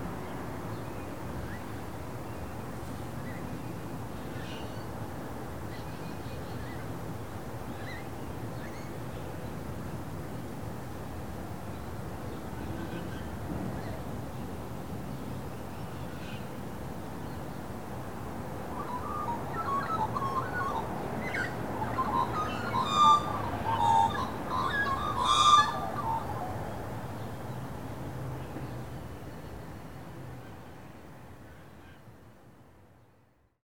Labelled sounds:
Australian Magpie (Gymnorhina tibicen)